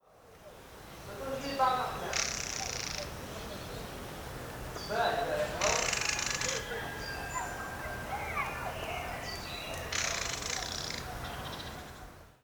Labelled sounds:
Mistle Thrush (Turdus viscivorus)
- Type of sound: call
- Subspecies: deichleri
- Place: Ain Soltane, Ghardimaou, Gouvernorat de Jendouba, Tunisia
- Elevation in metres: 800
- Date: 2015-05-14 18:00